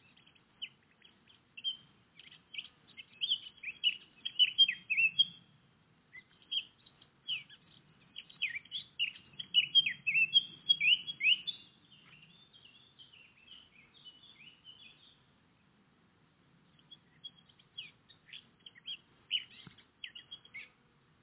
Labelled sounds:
Eurasian Blackcap (Sylvia atricapilla)
- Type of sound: song